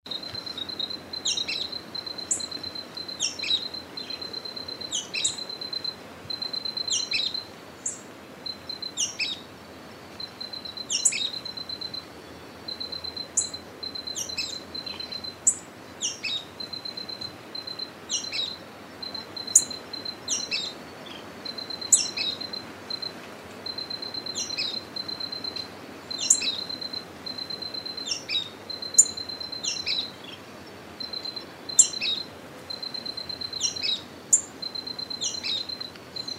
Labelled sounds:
Sooty-fronted Spinetail (Synallaxis frontalis)
- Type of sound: song
- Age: adult
- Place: Córrego Bebedouro, Patrocínio, Minas Gerais state, Brazil
- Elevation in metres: 1000
- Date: 2021-06-02 08:30